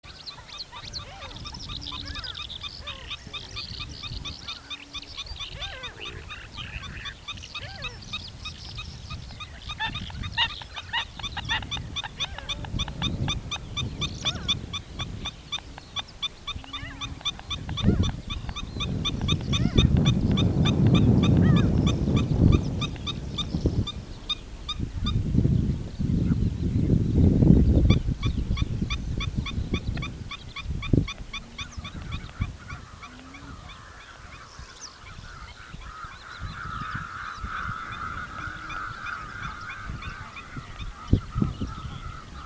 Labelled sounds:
Black-winged Stilt (Himantopus himantopus)
- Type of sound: alarm call
- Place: Priyutnenskiy rayon, Respublika Kalmykiya, Russian Federation
- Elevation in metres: 10
- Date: 2017-04-13 06:00